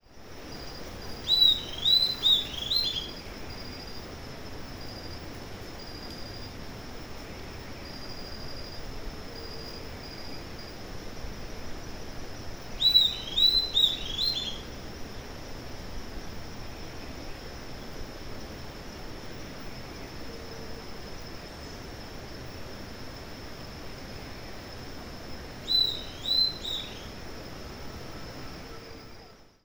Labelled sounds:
Southern Antpipit (Corythopis delalandi)
- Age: adult
- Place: Minas Kue, Ybycuí, Paraguarí, Paraguay
- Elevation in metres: 110
- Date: 2023-10-26 09:00